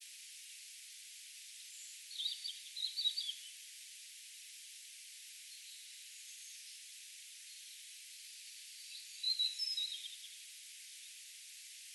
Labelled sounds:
European Robin (Erithacus rubecula)
- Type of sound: song
- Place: Stadtwald Augsburg, WEST OF LANGES GERÄUMT, Germany
- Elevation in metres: 500
- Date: 2015-06-06 21:00